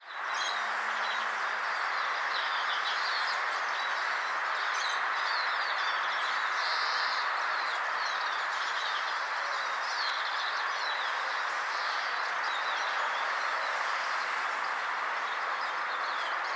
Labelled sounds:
Eurasian Siskin (Spinus spinus)
- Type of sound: call
- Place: Jardim da escola da veiga, São Vicente, Braga, Portugal
- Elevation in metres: 180
- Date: 2022-01-27 10:02